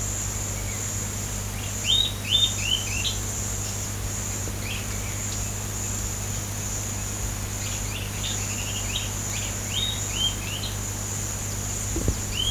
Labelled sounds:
Yungas Tyrannulet (Phyllomyias weedeni)
- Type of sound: song